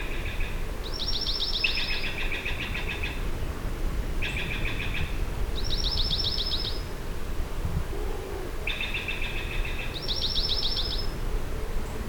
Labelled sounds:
Dark-eyed Junco (Junco hyemalis)
- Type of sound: call, song
- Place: Glendora Ridge Road, San Gabriel Mountains, Los Angeles County, California, United States
- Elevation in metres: 1300
- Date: 2014-03-08 09:25
- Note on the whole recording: Natural vocalizations by an Oregon Dark-eyed Junco at mile 8.95 on the Glendora Ridge Road. The junco's distance was only about ten meters. Habitat: north-facing slope with California bay, bigcone Douglas fir, live oaks, and white alders. Equipment; Marantz PMD670 equipped with a 22 inch Telinga paraboloid and a Sennheiser ME62 microphone. Modifications to the file: cropped at both ends